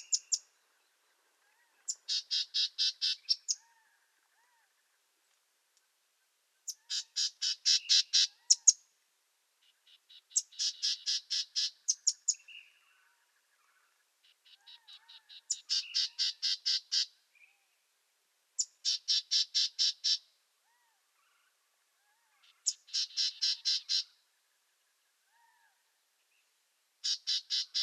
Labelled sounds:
Black-tailed Gnatcatcher (Polioptila melanura)